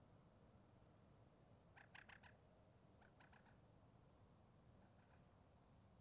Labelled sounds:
Common Moorhen (Gallinula chloropus)
- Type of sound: flight call, nocturnal flight call
- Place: Great Britain (near Banbury), Oxfordshire, England, United Kingdom
- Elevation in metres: 100
- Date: 2020-04-05 02:00